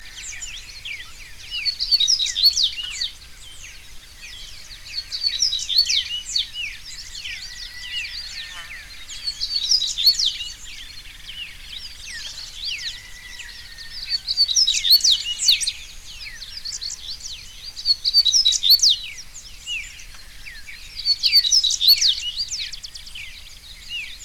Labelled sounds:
Yellow-bellied Seedeater (Sporophila nigricollis)
- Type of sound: song
- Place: Quibor - Sanare road, Lara, Venezuela
- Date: 2000-07-22 06:00
- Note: ID certainty 100%. (Archiv. tape 111 side A track 2 seq. A)